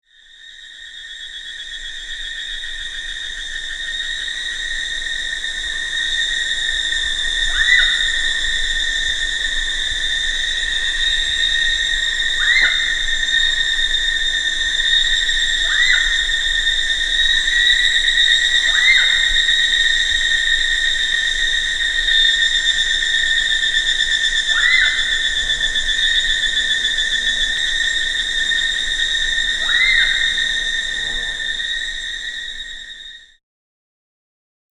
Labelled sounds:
Austen's Brown Hornbill (Anorrhinus austeni)
- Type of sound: call
- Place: Mang Den, Vietnam
- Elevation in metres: 1250